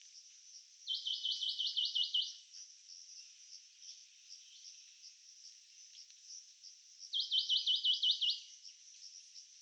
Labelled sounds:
Cozumel Vireo (Vireo bairdi)
- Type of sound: song
- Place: S of Cozumel town, Cozumel Is., Quintana Roo, Mexico
- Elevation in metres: 10
- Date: 2016-08-12 08:00